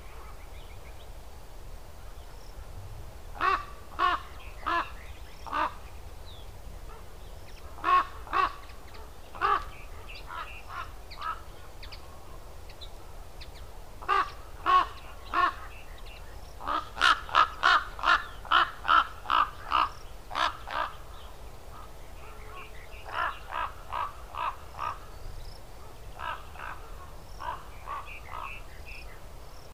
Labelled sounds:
Northern Raven (Corvus corax)
- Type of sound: song